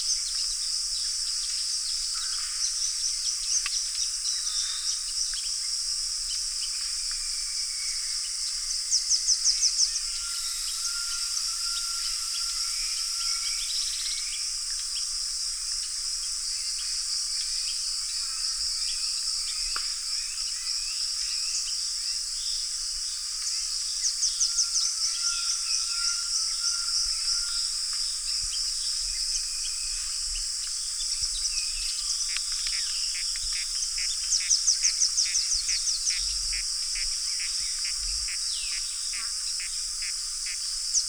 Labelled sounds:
Inambari Gnatcatcher (Polioptila attenboroughi)